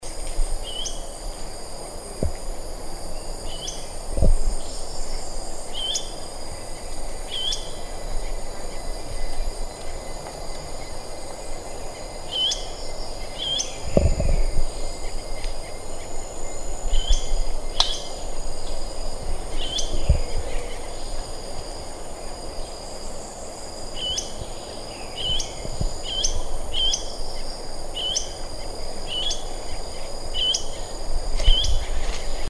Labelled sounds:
Buff-vented Bulbul (Iole crypta)
- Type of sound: call
- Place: Hala Bala Wildlife Research Station, Tambon Lochut, Amphoe Waeng, Chang Wat Narathiwat, Thailand
- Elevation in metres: 140
- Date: 2013-02-06 17:30